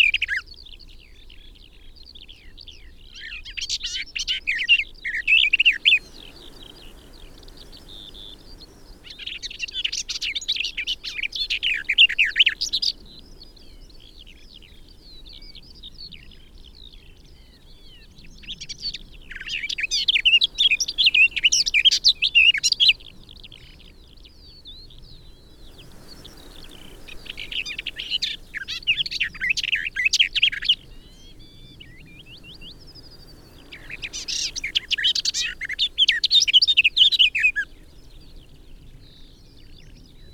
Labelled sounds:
Garden Warbler (Sylvia borin)
- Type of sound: song